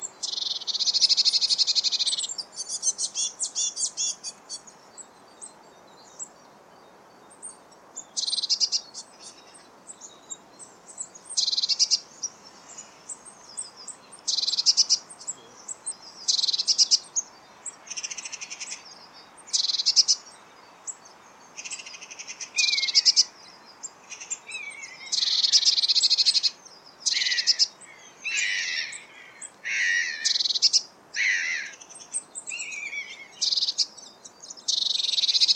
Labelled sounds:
Eurasian Blue Tit (Cyanistes caeruleus)
- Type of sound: alarm call, call
- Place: Genneper Parken, Eindhoven, Noord-Brabant, Netherlands
- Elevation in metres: 20
- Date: 2024-02-29 10:53